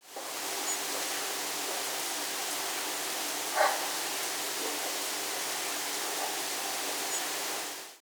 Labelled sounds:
European Robin (Erithacus rubecula)
- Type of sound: nocturnal flight call
- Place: Cordes-sur-Ciel, Tarn, Occitanie, France
- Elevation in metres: 280
- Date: 2021-09-22 00:40
- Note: High-pass filtered (1000Hz, 12dB). sd702 + clippy em272 + 30 cm parabola